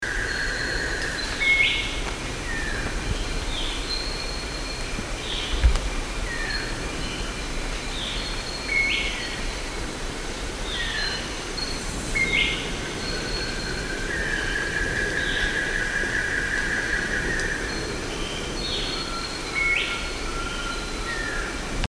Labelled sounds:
Blue-backed Manakin (Chiroxiphia pareola)
- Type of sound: call, song
- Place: Puerto Rico, Manuripi, Pando Department, Bolivia
- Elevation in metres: 170
- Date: 2019-08-12 06:47
- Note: help us to identify the 2 sylabic call/song on this tape. We encountered it in the interior of high / primary forest where most of the big trees are take out but not the castania trees